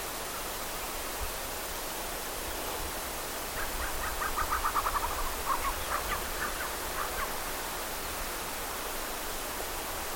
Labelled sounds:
Tibetan Snowcock (Tetraogallus tibetanus)
- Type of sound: song
- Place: Kanda Shan Pass, Qinghai, China
- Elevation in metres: 4300
- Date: 2014-07-07 09:00